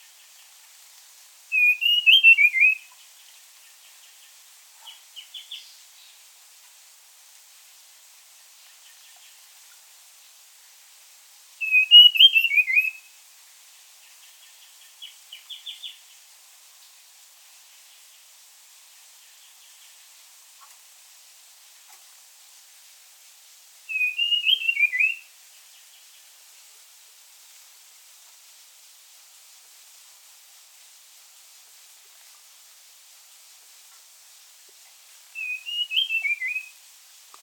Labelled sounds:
Rufous-throated Fulvetta (Schoeniparus rufogularis)
- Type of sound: song